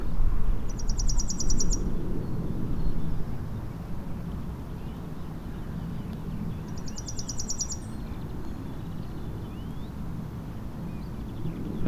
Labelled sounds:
Yellowhammer (Emberiza citrinella)
- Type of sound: song
- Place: Berlin, Berlin, Germany
- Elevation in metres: 50
- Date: 2017-03-04 09:30